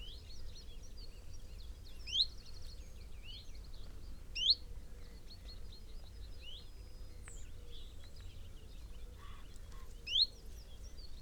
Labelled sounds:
Common Chiffchaff (Phylloscopus collybita)